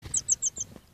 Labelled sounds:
Buff-bellied Pipit (Anthus rubescens)
- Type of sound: flight call
- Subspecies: japonicus
- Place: Emek HaMayanot, Israel, North District
- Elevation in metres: -240
- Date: 2017-12-01 10:30